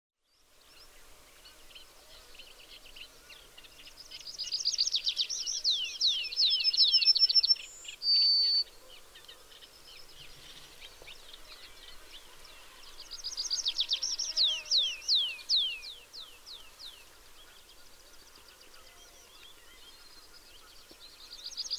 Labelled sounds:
Yellowhammer (Emberiza citrinella)
- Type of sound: song
- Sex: male
- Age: adult
- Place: Goirle, Goirle, Noord-Brabant, Netherlands
- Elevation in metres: 20
- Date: 2020-05-09 20:00